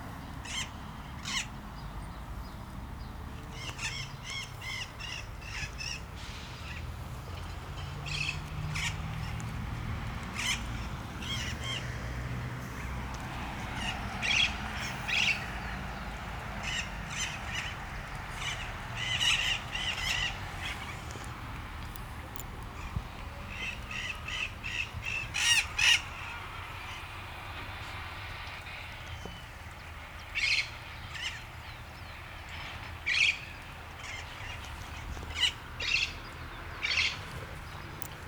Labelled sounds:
Slender-billed Parakeet (Enicognathus leptorhynchus)